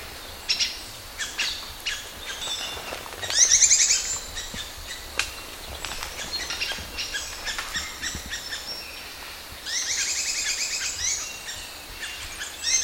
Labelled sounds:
Dark-eared Myza (Myza celebensis)
- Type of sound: call